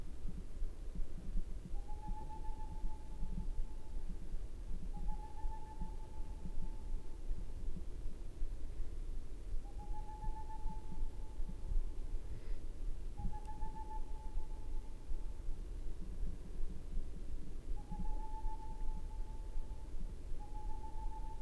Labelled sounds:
Boreal Owl (Aegolius funereus)
- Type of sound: song
- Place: WANNE Eglise (near Trois-Ponts), Liège, Région Wallonne, Belgium
- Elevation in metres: 480
- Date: 2023-04-08 22:00